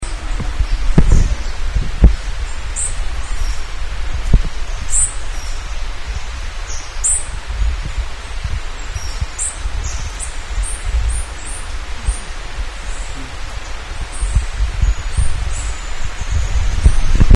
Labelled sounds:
Moustached Brushfinch (Atlapetes albofrenatus)
- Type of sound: song
- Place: Parque Natural Chicaque, Colombia
- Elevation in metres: 2200
- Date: 2009-08-08 10:00